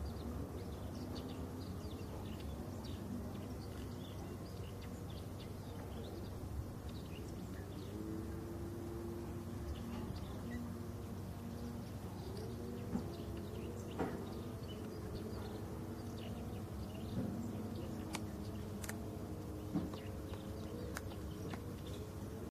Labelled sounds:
Alpine Accentor (Prunella collaris)